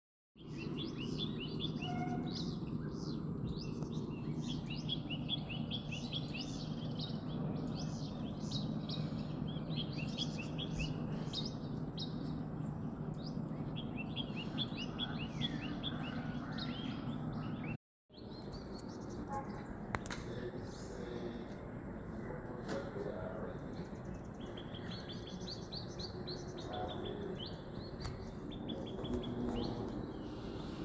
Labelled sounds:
Red-faced Cisticola (Cisticola erythrops)
- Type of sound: call
- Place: Jinja Municipality (near Jinja), Jinja, Eastern Region, Uganda
- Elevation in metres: 1100
- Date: 2020-02-28 07:30